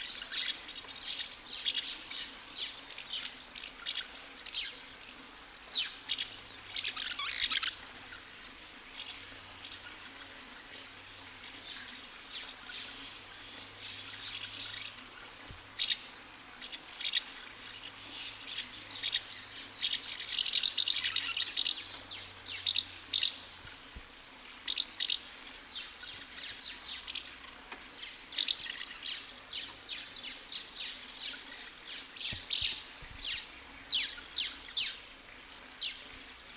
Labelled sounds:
Common House Martin (Delichon urbicum)